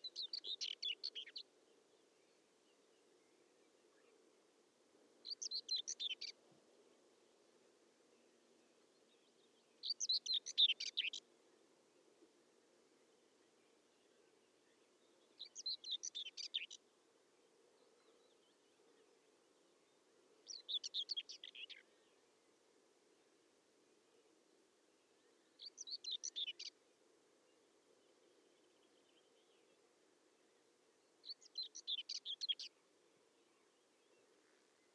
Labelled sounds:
Common Whitethroat (Curruca communis)